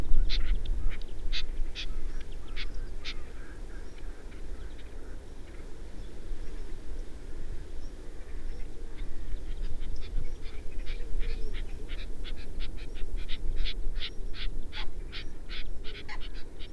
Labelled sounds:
Red-legged Partridge (Alectoris rufa)
- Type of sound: call
- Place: Ryedale District (near East Lutton), North Yorkshire, England, United Kingdom
- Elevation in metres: 90
- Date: 2013-09-22 07:23
- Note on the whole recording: Red-legged partridge call ... not filtered ... parabolic